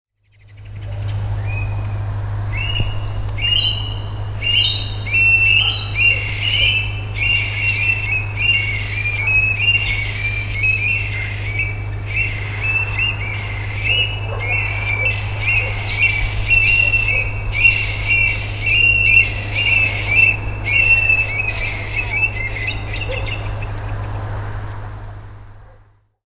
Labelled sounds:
Eurasian Stone-curlew (Burhinus oedicnemus)
- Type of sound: call
- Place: Sa Cabaneta, Illes Balears, Spain
- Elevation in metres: 90
- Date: 2020-05-09 21:19
- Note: Two or more birds shrieking